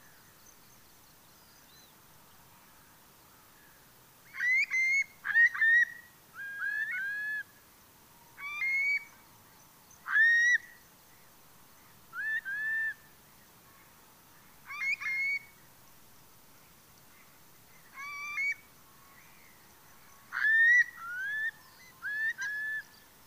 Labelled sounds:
Eurasian Curlew (Numenius arquata)
- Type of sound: nocturnal flight call